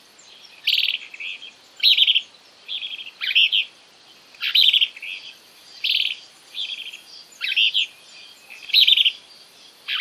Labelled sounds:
Plain-crested Elaenia (Elaenia cristata)
- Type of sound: song